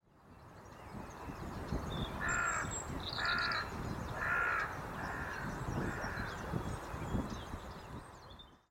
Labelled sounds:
Carrion Crow (Corvus corone)
- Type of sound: flight call
- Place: Briteiros (Santo Estêvão), Guimarães, Braga, Portugal
- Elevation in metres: 130
- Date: 2022-03-05 14:08